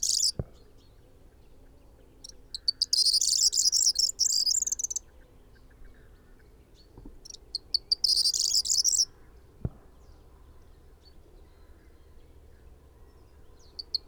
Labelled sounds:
Corn Bunting (Emberiza calandra)
- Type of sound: song